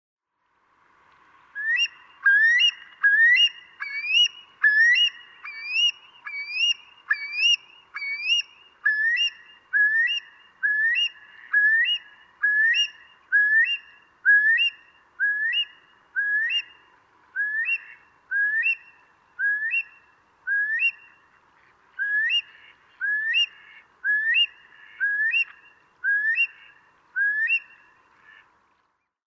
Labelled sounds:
Eurasian Curlew (Numenius arquata)
- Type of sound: call
- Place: Walsoorden, Hulst, Zeeland, Netherlands
- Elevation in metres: 0
- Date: 2019-12-29 12:00
- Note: Several birds feeding on a mud flat